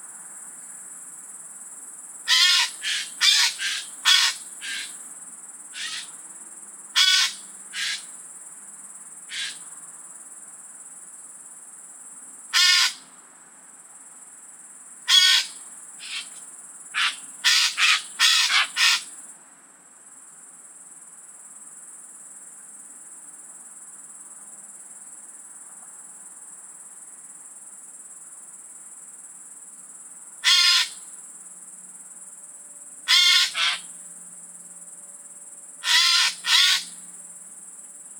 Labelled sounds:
Eurasian Jay (Garrulus glandarius)
- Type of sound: call